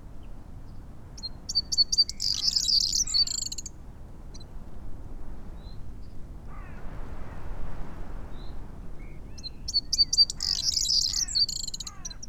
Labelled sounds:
Corn Bunting (Emberiza calandra)